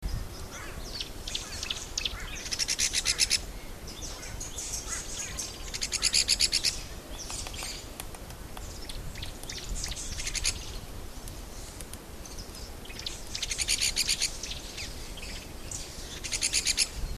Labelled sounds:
Cardinal Woodpecker (Dendropicos fuscescens)
- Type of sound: call
- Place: hrs Ethiopia American Campsite, Langano, Ethiopia
- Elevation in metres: 1666
- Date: 2010-05-02 10:05